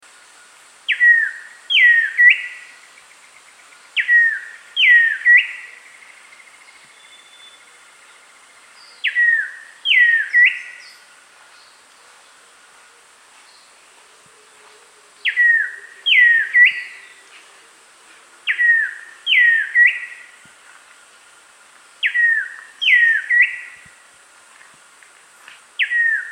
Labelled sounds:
African Emerald Cuckoo (Chrysococcyx cupreus)
- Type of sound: song
- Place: Nyamibe Forest (South), Ghana
- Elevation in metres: 200
- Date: 2016-04-14